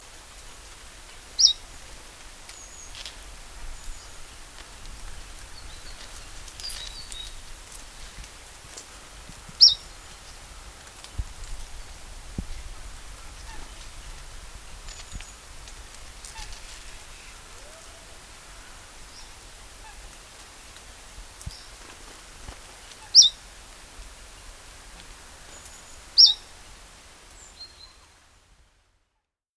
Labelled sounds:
Common Chiffchaff (Phylloscopus collybita)
- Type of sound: call
- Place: Cudrefin, Broye-Vully, Vaud, Switzerland
- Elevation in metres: 420
- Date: 2016-10-16 14:30